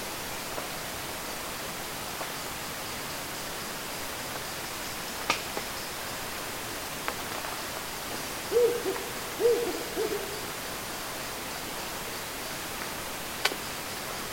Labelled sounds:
African Wood Owl (Strix woodfordii)
- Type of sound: call